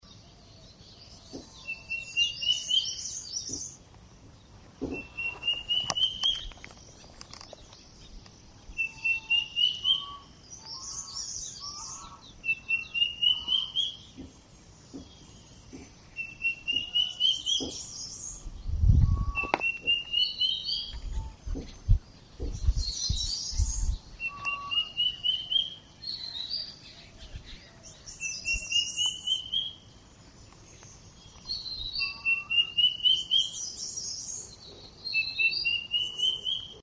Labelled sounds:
Fork-tailed Drongo-Cuckoo (Surniculus dicruroides)
- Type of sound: call
- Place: Tashiding, West Sikkim, Sikkim, India
- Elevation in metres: 1400
- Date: 2016-05-17 06:09